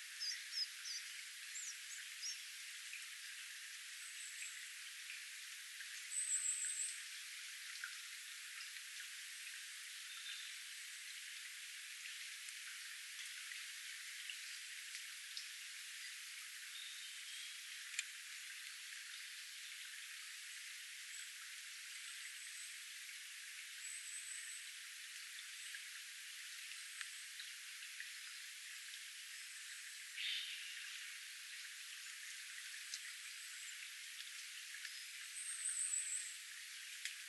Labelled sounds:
Goldcrest (Regulus regulus)
- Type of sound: call